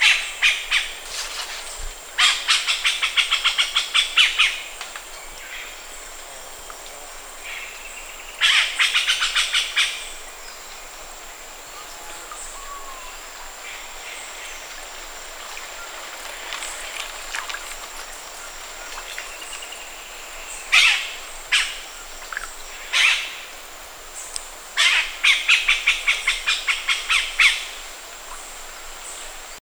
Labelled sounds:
Yellow-rumped Cacique (Cacicus cela)
- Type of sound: chamado